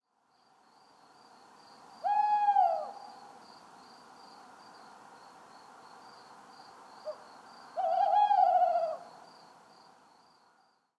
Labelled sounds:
Tawny Owl (Strix aluco)
- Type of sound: song
- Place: Panazol, Haute-Vienne, Nouvelle-Aquitaine, France
- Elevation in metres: 300
- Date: 2021-06-11 23:43